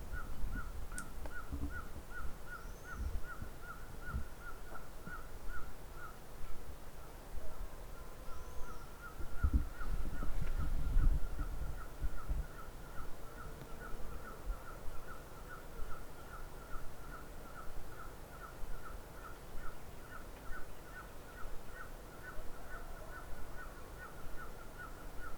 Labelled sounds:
Masked Trogon (Trogon personatus)